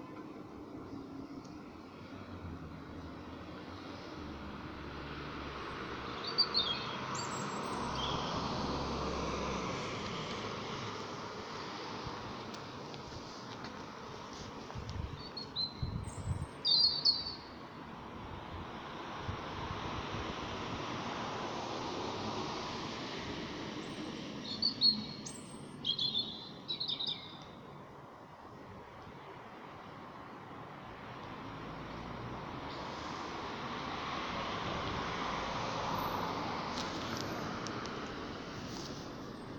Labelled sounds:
European Robin (Erithacus rubecula)